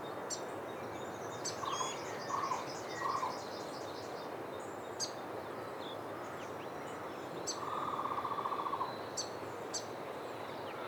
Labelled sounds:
Grey Fantail (Rhipidura albiscapa)